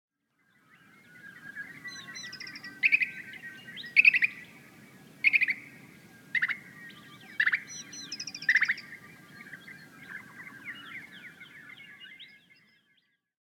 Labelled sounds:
Singing Honeyeater (Gavicalis virescens)
- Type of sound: song
- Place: Paroo Darling National Park, New South Wales, Australia
- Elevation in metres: 120
- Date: 2021-10-03 09:00